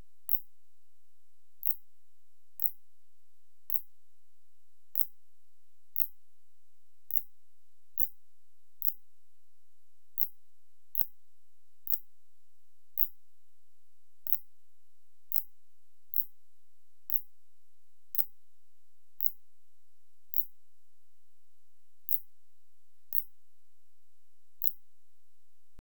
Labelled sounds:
Mediterranean Katydid (Phaneroptera nana)
- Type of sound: ? calling song